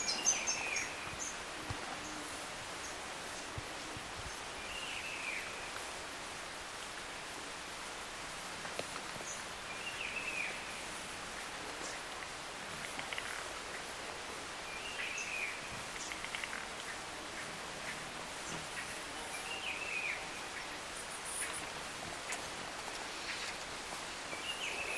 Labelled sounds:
Red-crested Cotinga (Ampelion rubrocristatus)
- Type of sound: song
- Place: Sonsón, Antioquia, Vereda San Francisco, Cerro de las Palomas, Páramo de Sonsón, Colombia
- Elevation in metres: 3000
- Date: 2010-01-05 17:00
- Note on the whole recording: OHM067A 1120. Un individuo observado en borde de bosque, perchado en arbusto alto. 25m del Microfono